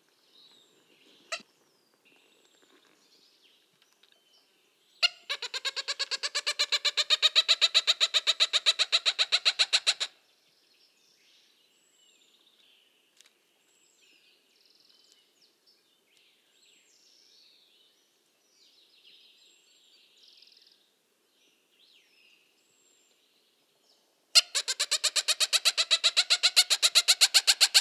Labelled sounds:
Cooper's Hawk (Accipiter cooperii)
- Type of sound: call